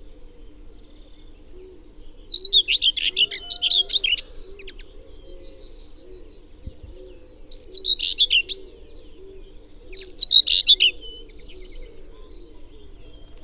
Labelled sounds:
Common Whitethroat (Curruca communis)
- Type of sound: song